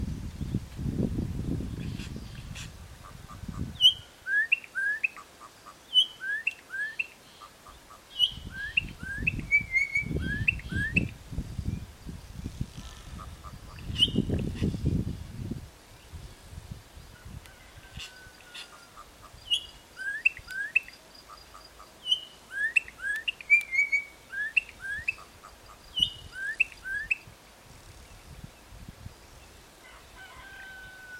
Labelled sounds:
Bokmakierie (Telophorus zeylonus)
- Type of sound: duet, song
- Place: Breede River DC, Cape Winelands, Western Cape, South Africa
- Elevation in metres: 440
- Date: 2017-02-06 10:38
- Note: Complex duet. One bird sings 'twirly twirly', the other bird does the rest of the vocal gymnastics including: • hleetik-hleetik bokbokbok-chik • bokmakierie • etc